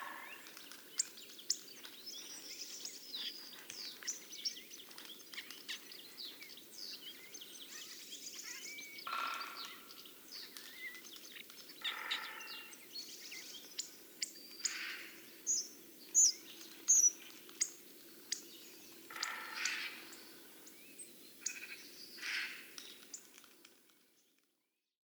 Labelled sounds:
Hawfinch (Coccothraustes coccothraustes)
- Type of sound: song